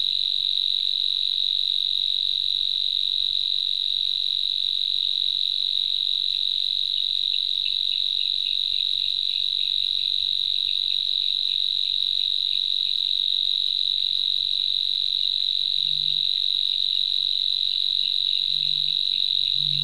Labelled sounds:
Savi's Warbler (Locustella luscinioides)
- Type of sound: song